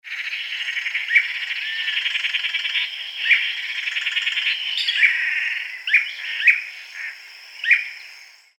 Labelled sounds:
Blue Manakin (Chiroxiphia caudata)
- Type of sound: song
- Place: Ocampos, San Rafael, Itapua, Paraguay
- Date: 2001-10-14